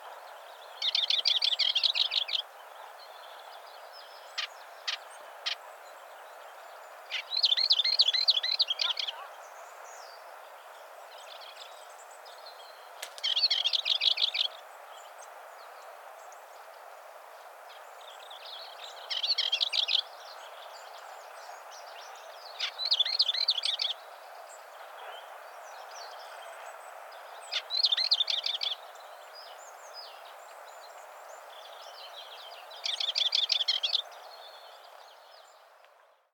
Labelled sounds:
Balearic Warbler (Curruca balearica)
- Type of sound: song
- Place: Vall de Boquer, Mallorca, Spain
- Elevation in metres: 80
- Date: 2021-11-02 16:30